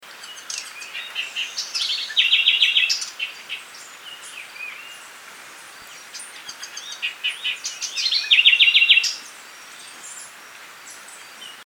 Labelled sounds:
House Wren (Troglodytes aedon)
- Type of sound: song
- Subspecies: carychrous
- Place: Coiba Island, Panama
- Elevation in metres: 140
- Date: 2016-12-24